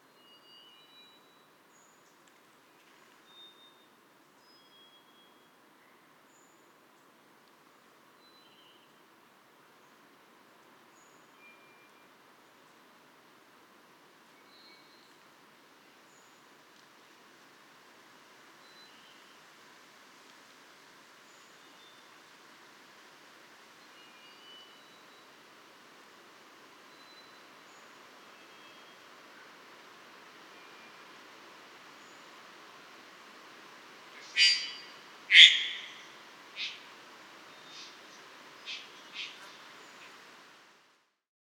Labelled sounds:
Three-wattled Bellbird (Procnias tricarunculatus)
- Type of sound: song